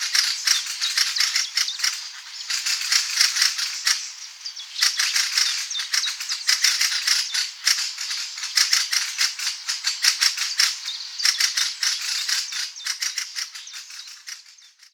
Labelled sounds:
Fieldfare (Turdus pilaris)